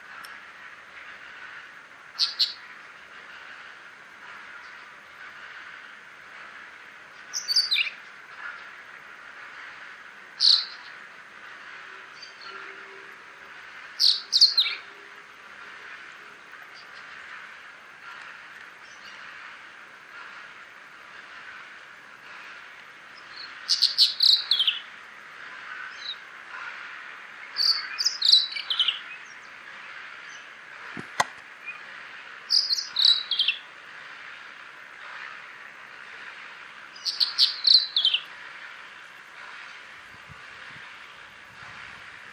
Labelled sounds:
Brown-chested Martin (Progne tapera)
- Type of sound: song